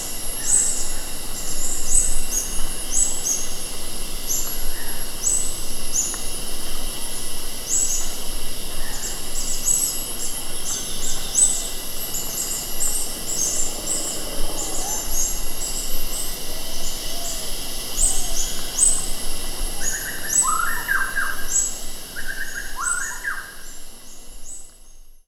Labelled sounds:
Sooty Barbet (Caloramphus hayii)
- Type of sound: song